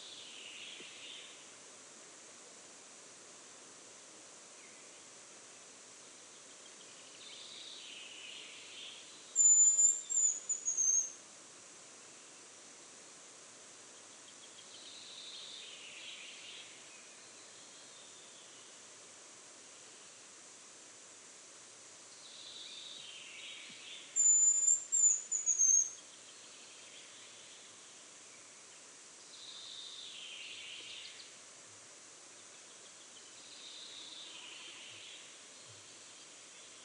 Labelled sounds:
Hazel Grouse (Tetrastes bonasia)
- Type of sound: song